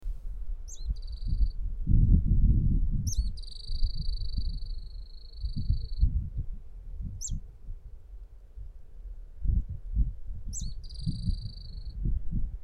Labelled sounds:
Straneck's Tyrannulet (Serpophaga griseicapilla)
- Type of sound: call, song
- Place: Puerto Madryn, Chubut, Argentina
- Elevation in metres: 40
- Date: 2020-12-07 07:30